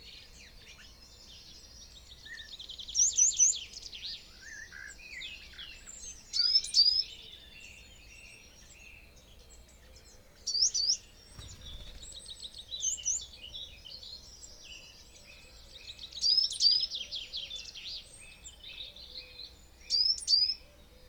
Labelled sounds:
Coal Tit (Periparus ater)
- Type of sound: call